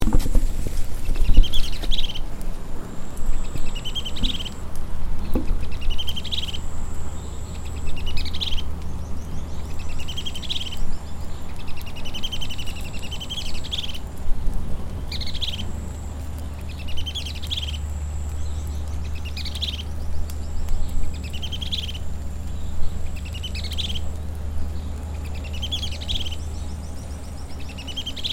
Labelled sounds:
Mouse-colored Tyrannulet (Phaeomyias murina)
- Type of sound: song
- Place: Santa Fé de Antioquia, Antioquia, Colombia
- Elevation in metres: 650
- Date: 2017-06-27 07:00
- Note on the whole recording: Same male, but in this case, closer. I recorded him one minute later, with respect tothe previous recording. Recording distance was 5 meters